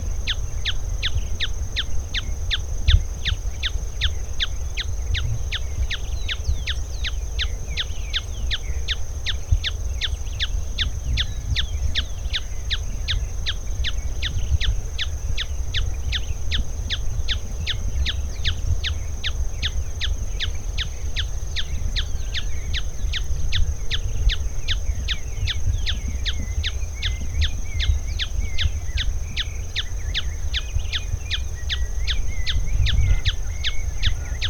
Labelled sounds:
Planalto Tapaculo (Scytalopus pachecoi)
- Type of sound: song